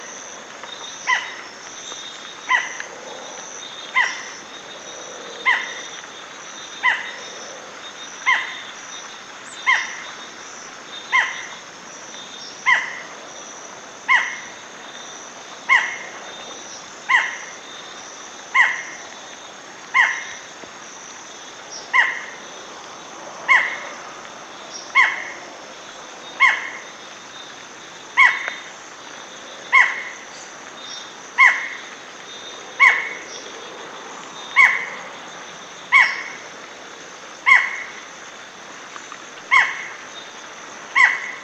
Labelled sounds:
Plumbeous Forest Falcon (Micrastur plumbeus)
- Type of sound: call
- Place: La Union Road, 6.5 km NW of Alto Tambo, Esmeraldas, Ecuador
- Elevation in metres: 680
- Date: 2012-09-05 17:10
- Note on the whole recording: After playback of its own call XC109686. One bird calling